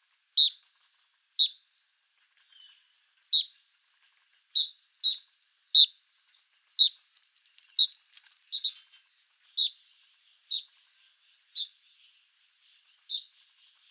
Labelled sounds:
Canyon Wren (Catherpes mexicanus)
- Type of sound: call